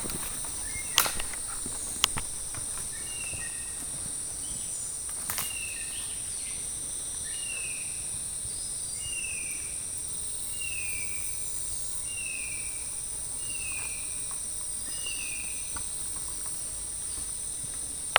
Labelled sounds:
Philippine Eagle (Pithecophaga jefferyi)
- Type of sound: call
- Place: Cinchona Research Station, Lantapan, Bukidnon, Northern Mindanao, Philippines
- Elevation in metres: 1200
- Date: 2018-05-23 09:00